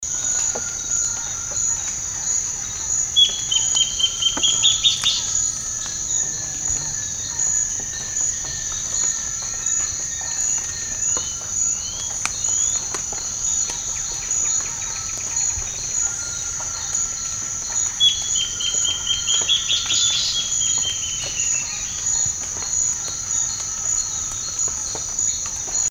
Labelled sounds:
Guianan Warbling Antbird (Hypocnemis cantator)
- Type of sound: song
- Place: Iwokrama forest, Atta entrance road, Guyana
- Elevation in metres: 100
- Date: 2012-01-16 11:00